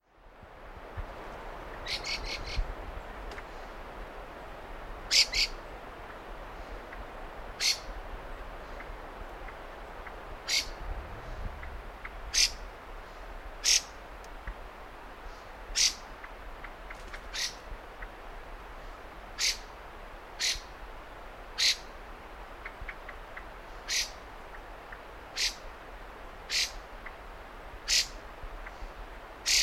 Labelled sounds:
Austral Thrush (Turdus falcklandii)
- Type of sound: call
- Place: Estero el Arrayan-A, Chile
- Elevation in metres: 1200
- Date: 2015-09-06 18:40